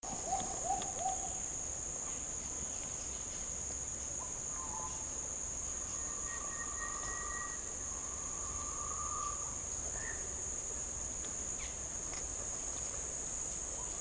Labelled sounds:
Amboyna Cuckoo-Dove (Macropygia amboinensis)
- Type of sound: song
- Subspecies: carteretia
- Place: Kulu River area, West New Britain Province, Papua New Guinea
- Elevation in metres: 20
- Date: 2018-07-13 09:30
- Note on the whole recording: Calling well from a forest remnant on the edge of the oil palm plantation near Kulu R